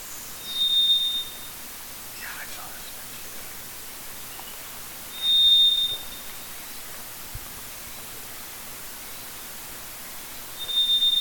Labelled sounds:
Rufous-throated Solitaire (Myadestes genibarbis)
- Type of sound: call
- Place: Quilesse Forest Reserve, east of Soufriere, St. Lucia, St Lucia
- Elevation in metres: 300
- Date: 1994-04-24